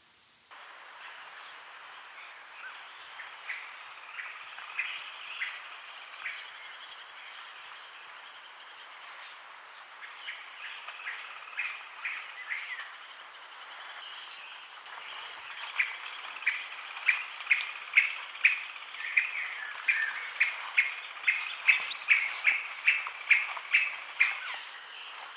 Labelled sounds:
White-collared Foliage-gleaner (Anabazenops fuscus)
- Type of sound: song